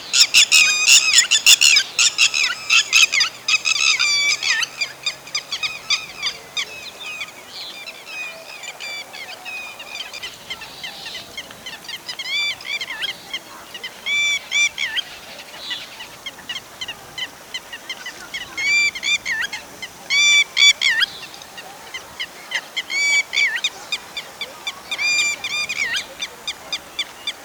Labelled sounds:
Red-wattled Lapwing (Vanellus indicus)
- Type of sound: call, flight call
- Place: Shreenagar Rural, Bharatpur, Rajasthan, India
- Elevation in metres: 180
- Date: 1986-02-13 16:15
- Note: Two standing on island in pond along main road, also flying around